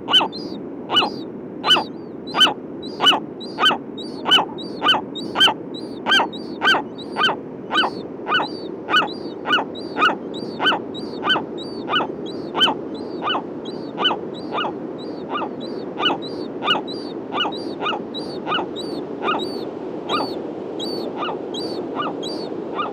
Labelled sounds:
Western Gull (Larus occidentalis)